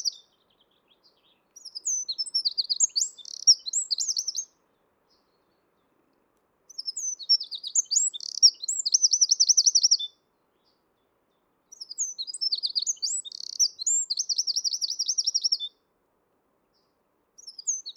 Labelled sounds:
Eurasian Wren (Troglodytes troglodytes)
- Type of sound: song